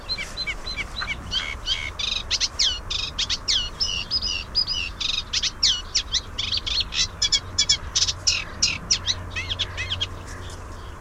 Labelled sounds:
Eurasian Reed Warbler (Acrocephalus scirpaceus)
- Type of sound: song
- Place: Karlsruhe, Karlsruhe, Baden-Württemberg, Germany
- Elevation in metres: 110
- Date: 2008-05-25 17:00